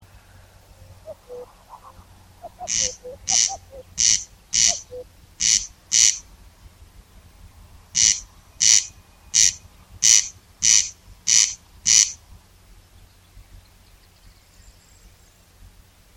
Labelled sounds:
Corn Crake (Crex crex)
- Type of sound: song
- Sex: male
- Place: Sveti Iliya, Strelcha, Pazardzhik Province, Bulgaria
- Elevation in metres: 480
- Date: 2015-05-03 20:33